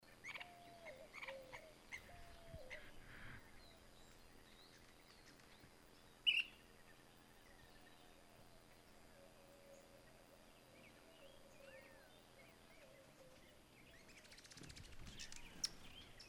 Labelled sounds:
Ash-throated Flycatcher (Myiarchus cinerascens)
- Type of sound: call
- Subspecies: cinerascens
- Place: Portal, Arizona, United States
- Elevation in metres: 1500
- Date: 2011-05-31 07:26
- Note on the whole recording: mostly regular calls, about 40, plus an interaction at the end